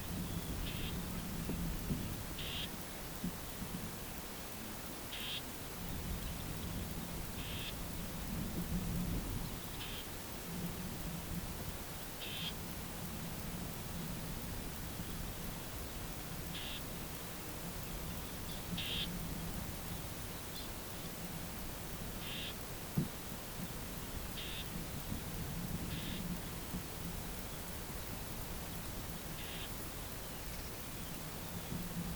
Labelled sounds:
Common Whitethroat (Curruca communis)
- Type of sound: alarm call